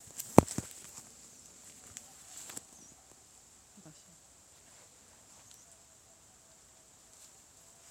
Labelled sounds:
Yellow-browed Warbler (Phylloscopus inornatus)
- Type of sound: call
- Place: Kęty Stadion Hejnał (near Kęty), Oświęcim County, Lesser Poland Voivodeship, Poland
- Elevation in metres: 280
- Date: 2022-10-16 11:16
- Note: swamp forest, bird seen